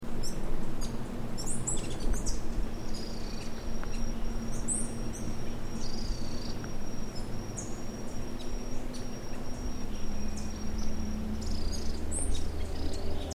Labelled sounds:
Ecuadorian Tyrannulet (Phylloscartes gualaquizae)
- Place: Aguas Verdes, Amazonas, Peru
- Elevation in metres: 1100
- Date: 2008-11-02 11:14